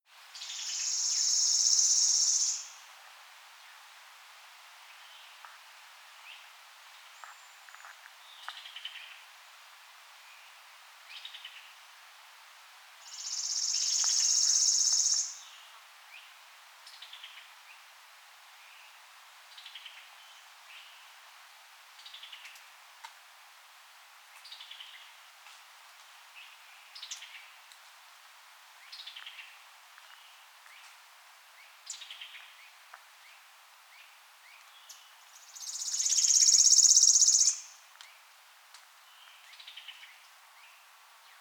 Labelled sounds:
Worm-eating Warbler (Helmitheros vermivorum)
- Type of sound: call, song
- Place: Crow's Nest Natural Area Preserve, Stafford County, Virginia, United States
- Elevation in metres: 50
- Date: 2017-06-10 12:15
- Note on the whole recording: Field Number: VA2017 JRS 23; ~20ft away in low Rhododendron